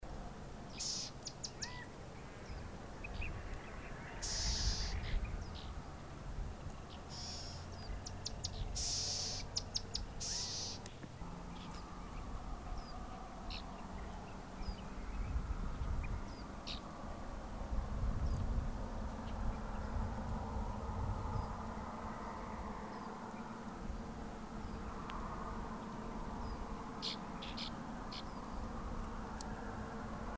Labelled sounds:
Black-tailed Gnatcatcher (Polioptila melanura)
- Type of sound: call
- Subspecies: lucida
- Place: Punta Estrella, Baja California, Mexico
- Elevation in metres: 0
- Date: 2008-05-08
- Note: several types of calls